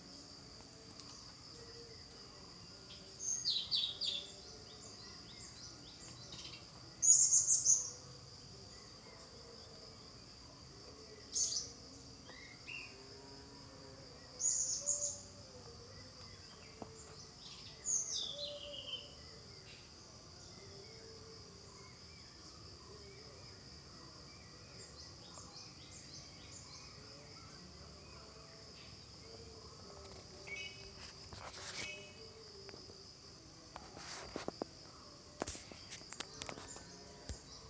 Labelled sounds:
Blue-throated Blue Flycatcher (Cyornis rubeculoides)